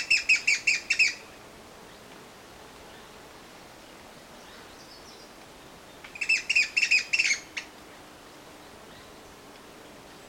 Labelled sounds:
Black-throated Tody-Tyrant (Hemitriccus granadensis)
- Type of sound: song